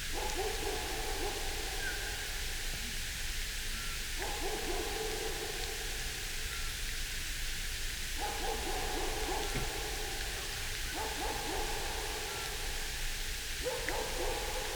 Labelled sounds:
Eurasian Pygmy Owl (Glaucidium passerinum)
- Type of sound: song